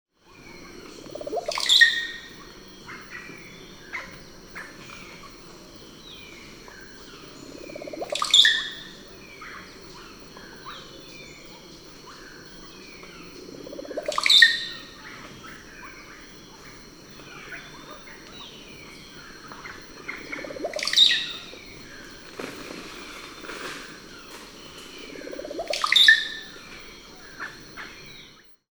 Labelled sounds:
Russet-backed Oropendola (Psarocolius angustifrons)
- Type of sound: song
- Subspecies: angustifrons
- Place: Wildsumaco, 5km NW Guagua Sumaco, Napo, Ecuador
- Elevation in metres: 1450
- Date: 2011-02-14 8:45